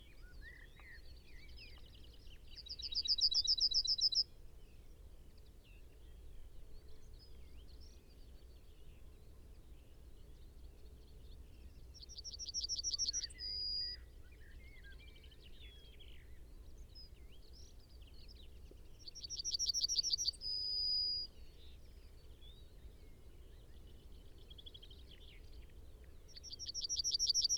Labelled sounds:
Yellowhammer (Emberiza citrinella)
- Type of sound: song
- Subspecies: citrinella
- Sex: male
- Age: adult
- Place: Ryedale District (near West Lutton), North Yorkshire, England, United Kingdom
- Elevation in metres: 90
- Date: 2020-06-08 07:48
- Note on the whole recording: Yellowhammer song ... dpa 4060s in parabolic to Mixpre3 ... not edited ... background noise